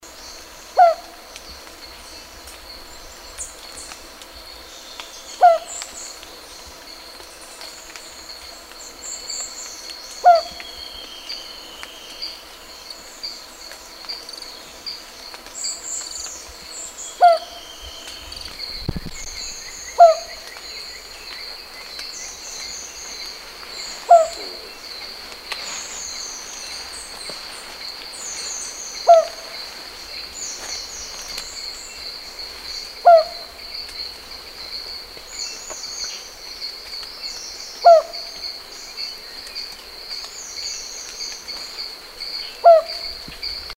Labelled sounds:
Rufous-headed Ground Roller (Atelornis crossleyi)
- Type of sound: song
- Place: Ranomafana National Park, Fianarantsoa, Madagascar
- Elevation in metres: 1100
- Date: 2013-11-21 07:30